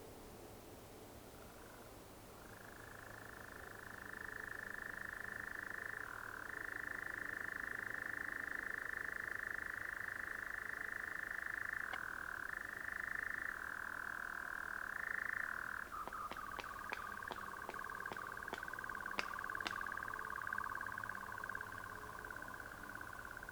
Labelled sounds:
European Nightjar (Caprimulgus europaeus)
- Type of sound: song, wing-clapping
- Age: adult
- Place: Cookworthy Forest, Devon, England, United Kingdom
- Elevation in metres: 180
- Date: 2019-07-03 22:43
- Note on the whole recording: Churring sequence from a singing Nightjar. It begins by singing from a song perch a little distance away and moves closer from the seventh minute. Somewhat surprisingly there is a bird singing in the background at 22:11 and from 22:54 - I'm not sure what it is but it is perhaps a Blackcap? The habitat here is conifer plantation at the boundary of mature trees and a rough area that had previously been cleared. Recorded on a beautiful, clear and warm evening with an Olympus LS-12 and Sennheiser ME66 left running. Some editing below 450 Hz to reduce farm machinery and aircraft. I also made two other recordings of Nightjars this evening: XC484858 XC484859